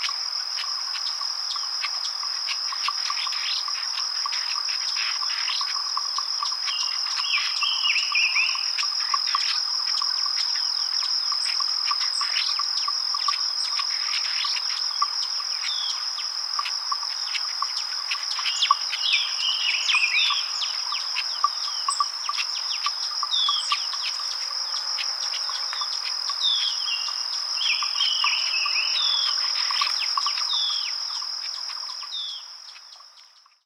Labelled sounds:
Blue-winged Minla (Actinodura cyanouroptera)
- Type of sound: call